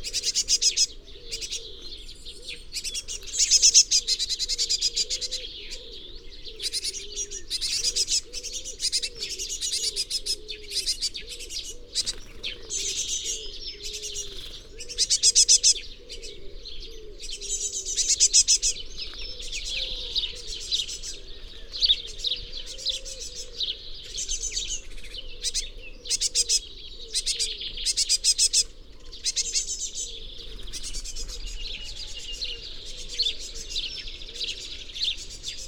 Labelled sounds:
Great Tit (Parus major)
- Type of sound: call